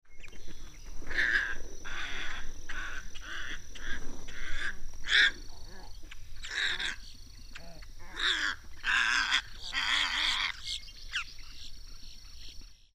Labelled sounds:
Little Blue Heron (Egretta caerulea)
- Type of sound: call
- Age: juvenile
- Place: Ochopee, Collier County, Florida, United States
- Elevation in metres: 0
- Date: 2022-02-26 07:12